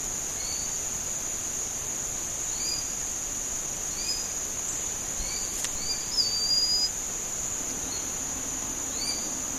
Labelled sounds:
Rufous-thighed Hawk (Accipiter erythronemius)
- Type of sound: call
- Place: Getúlio Vargas, Getúlio Vargas, Rio Grande do Sul, Brazil
- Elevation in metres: 700
- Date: 2015-01-17 15:59
- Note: A ave pousou em uma Araucaria angustifolia e ficou vocalizando, até voar novamente. Estava em companhia do João Vitor Andriola. The hawk landed in a Araucaria angustifolia tree and vocalized until flies away again. I was accompanied by João Vitor Andriola